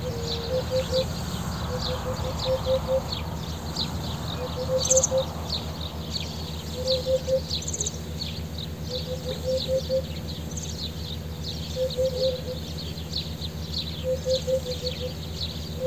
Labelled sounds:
Eurasian Hoopoe (Upupa epops)
- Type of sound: song